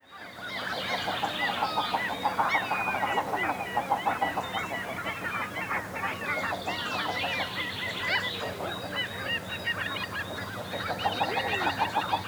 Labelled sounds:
Common Eider (Somateria mollissima)
- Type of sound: song
- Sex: female, male
- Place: Kallvik, Helsinki, Uusimaa, Finland
- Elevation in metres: 0
- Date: 2023-04-21 06:37
- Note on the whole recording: Display among Gulls